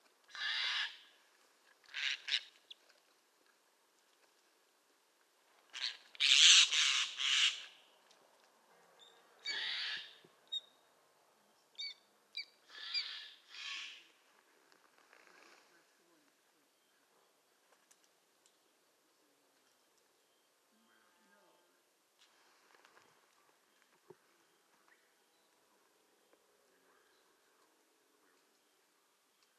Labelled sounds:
Steller's Jay (Cyanocitta stelleri)
- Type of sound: call